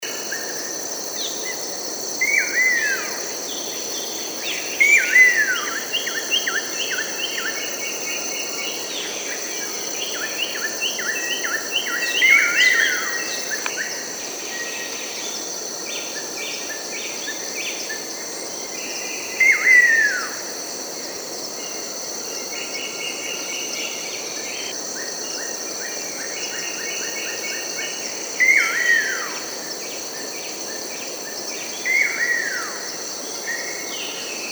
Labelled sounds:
Great Eared Nightjar (Lyncornis macrotis)
- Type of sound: song
- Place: Dong Nai, Tân Phú, Đồng Nai, Vietnam
- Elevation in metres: 120
- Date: 2018-03-22 05:30
- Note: Two birds flying around